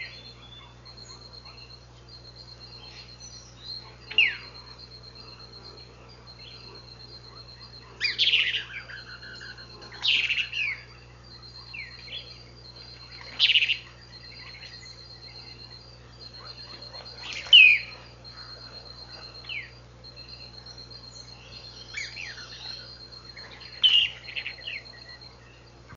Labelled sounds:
Large Elaenia (Elaenia spectabilis)